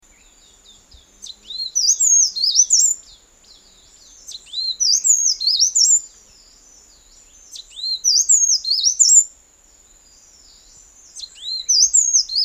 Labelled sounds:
Rote Leaf Warbler (Phylloscopus rotiensis)
- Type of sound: song
- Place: Daurendale, Roti Island, Indonesia
- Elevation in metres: 30
- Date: 2014-03-30 09:44